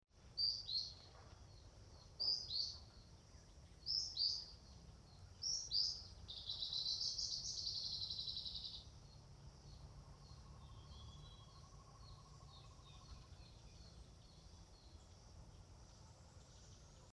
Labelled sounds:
Hodgson's Hawk-Cuckoo (Hierococcyx nisicolor)
- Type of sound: call
- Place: Yuksom, West Sikkim, Sikkim, India
- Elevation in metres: 1600
- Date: 2016-05-11 08:20